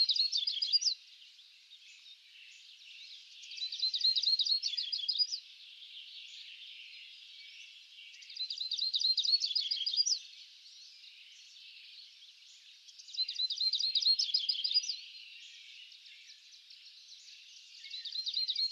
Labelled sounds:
Audubon's Warbler (Setophaga auduboni)
- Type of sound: song